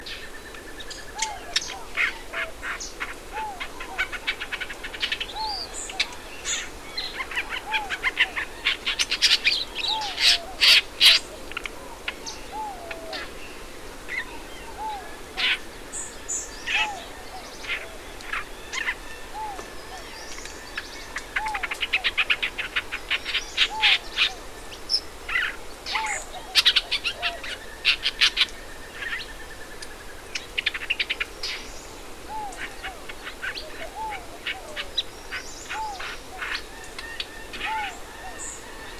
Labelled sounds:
Yellow-breasted Chat (Icteria virens)
- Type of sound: song
- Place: Boca del Cielo, Chiapas, Mexico
- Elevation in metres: 0
- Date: 2001-03-17 11:00
- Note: ID certainty 100%. (Archiv. tape 123 side B track 50 seq. A)